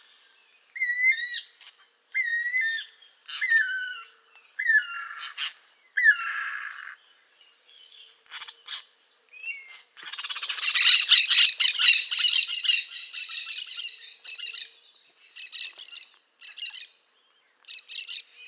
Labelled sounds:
Yellow-chevroned Parakeet (Brotogeris chiriri)
- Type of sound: call